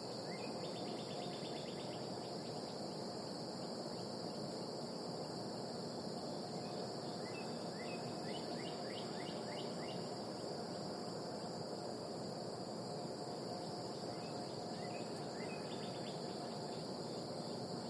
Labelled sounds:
Northern Cardinal (Cardinalis cardinalis)